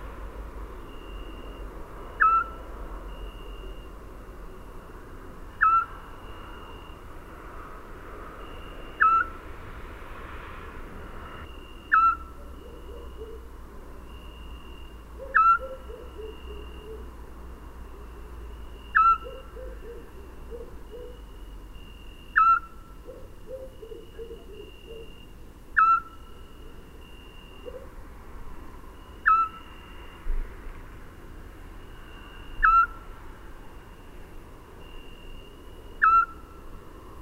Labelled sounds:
Eurasian Scops Owl (Otus scops)
- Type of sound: song